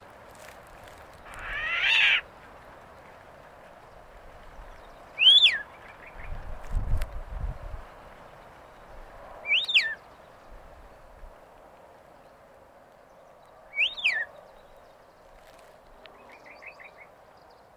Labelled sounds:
Tristram's Starling (Onychognathus tristramii)
- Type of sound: song
- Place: Dhofar, Tawi Atayr, Oman
- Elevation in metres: 600
- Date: 2013-02-07 15:00